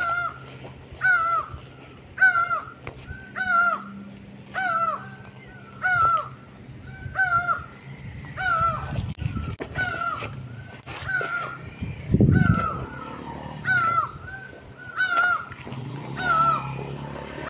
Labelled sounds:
Laughing Falcon (Herpetotheres cachinnans)
- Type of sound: song